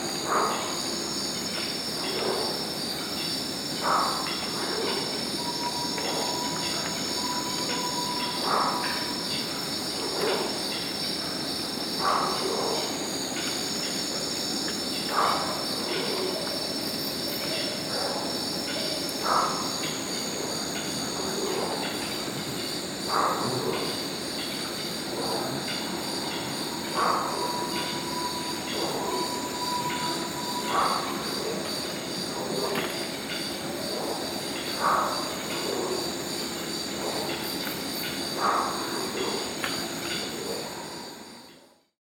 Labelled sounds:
Hylarana mortenseni
- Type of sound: advertisement call